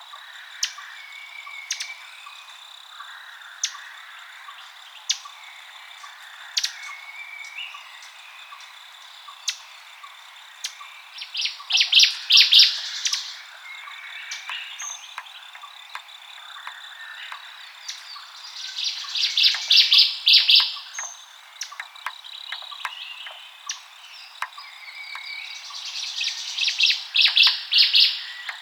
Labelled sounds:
Evergreen Forest Warbler (Bradypterus lopezi)
- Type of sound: call
- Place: Vikongwa camp and general area, Ndundulu, Udzungwa Mts, Tanzania
- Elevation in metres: 1370
- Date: 2018-11-02 07:46